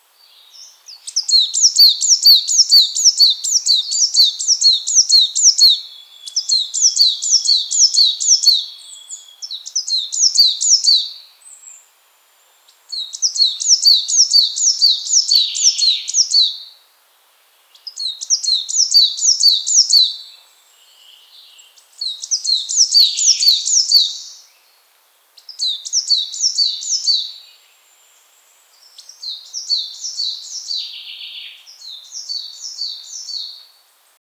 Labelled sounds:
Coal Tit (Periparus ater)
- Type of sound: song
- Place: Windachspeicher, near Finning, Landsberg am Lech, Oberbayern, Bayern, Germany
- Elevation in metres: 650
- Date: 2021-05-21 09:55